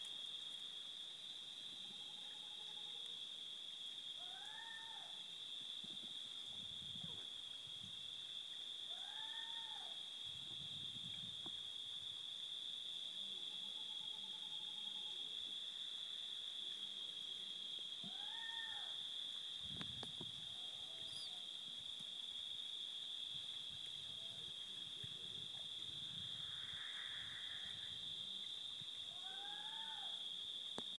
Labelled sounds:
Mottled Owl (Strix virgata)
- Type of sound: call